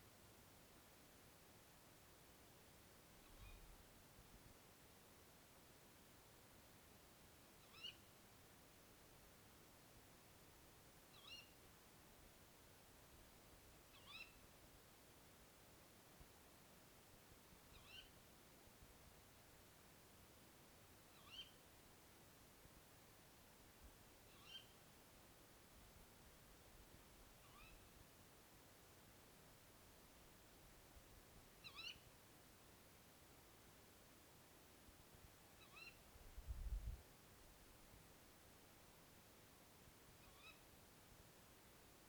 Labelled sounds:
Tawny Owl (Strix aluco)
- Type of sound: call